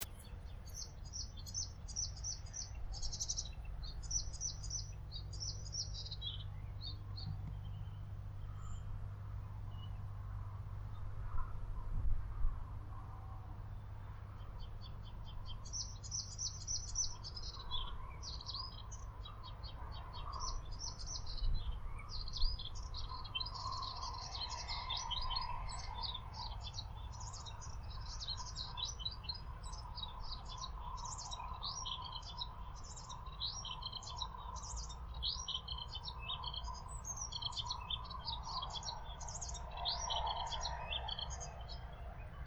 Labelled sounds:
Melodious Warbler (Hippolais polyglotta)
- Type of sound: song
- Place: Calavino (near Ponte Oliveti), Provincia di Trento, Trentino-Alto Adige, Italy
- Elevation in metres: 240
- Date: 2015-06-04 07:30